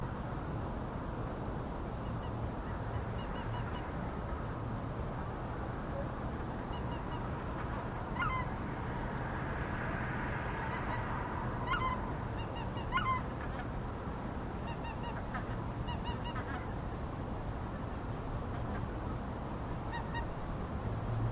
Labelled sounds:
Greater White-fronted Goose (Anser albifrons)
- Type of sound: flight call
- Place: Driel, Overbetuwe, Gelderland, Netherlands
- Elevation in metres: 10
- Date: 2016-11-26 23:00